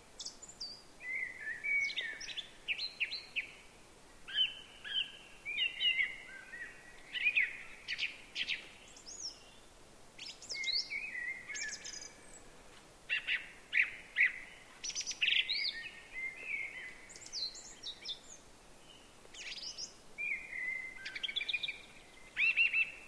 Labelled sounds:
Song Thrush (Turdus philomelos)
- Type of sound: song